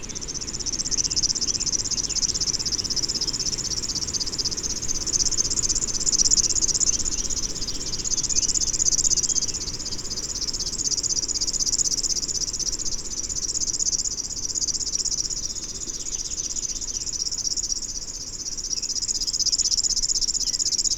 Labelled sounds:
River Warbler (Locustella fluviatilis)
- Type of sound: song